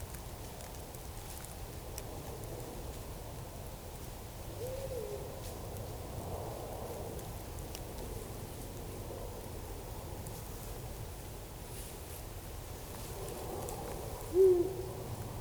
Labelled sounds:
Ural Owl (Strix uralensis)
- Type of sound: song